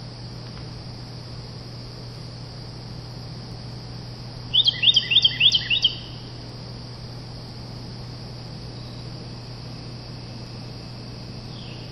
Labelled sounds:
Carolina Wren (Thryothorus ludovicianus)
- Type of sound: song